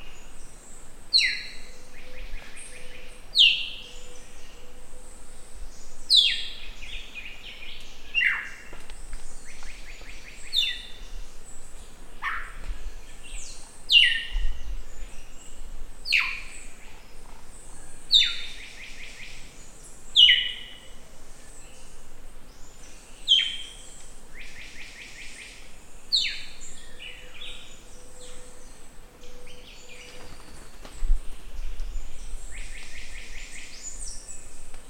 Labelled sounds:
Pearly-eyed Thrasher (Margarops fuscatus)
- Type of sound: song